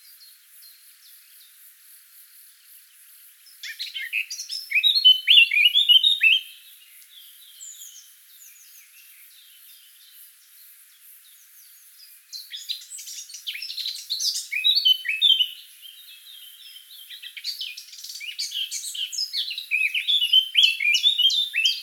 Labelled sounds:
Eurasian Blackcap (Sylvia atricapilla)
- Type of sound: song